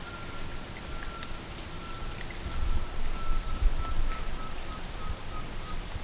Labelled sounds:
Andean Pygmy Owl (Glaucidium jardinii)
- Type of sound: song
- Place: San Juan de Pasto, Corregimiento de Daza, Nariño, Colombia
- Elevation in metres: 2800
- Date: 2005-10-21 7:25